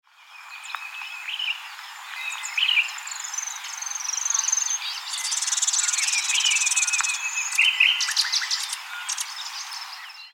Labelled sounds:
Grey Penduline Tit (Anthoscopus caroli)
- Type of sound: song
- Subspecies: rothschildi
- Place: Del Monte Estate (south), Thika, Kenya
- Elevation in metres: 1400
- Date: 2016-11-05 11:00
- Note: Ssp. rothschildi, which is treated as a synonym of sylviella in IOC taxonomy. Different to that form though, with buff-yellow forecrown, yellow-washed grey underside and absence of any buff or cinnamon tones